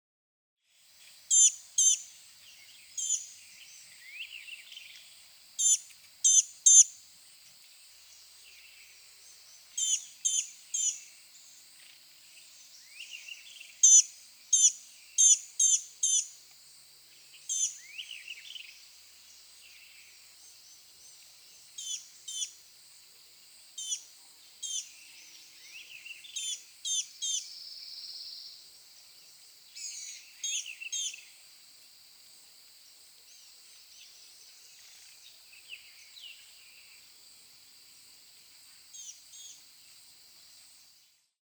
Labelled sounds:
Blue-grey Gnatcatcher (Polioptila caerulea)
- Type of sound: call
- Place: Tosohatchee Wildlife Management Area, Orange County, Florida, United States
- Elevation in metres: 10
- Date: 2014-04-01 10:27